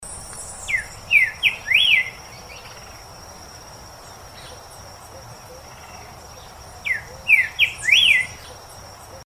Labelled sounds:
Streaked Saltator (Saltator striatipectus)
- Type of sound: song
- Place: Finca Getzemani, Colombia
- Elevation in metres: 1500
- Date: 2020-09-07 07:00